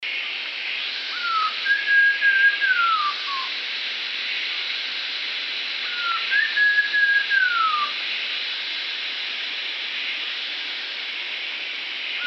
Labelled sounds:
Black-throated Wren-Babbler (Turdinus atrigularis)
- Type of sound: song
- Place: Bakalalan-Bario Rd, Sarawak, Indonesia
- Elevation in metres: 920
- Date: 2014-04-12 10:52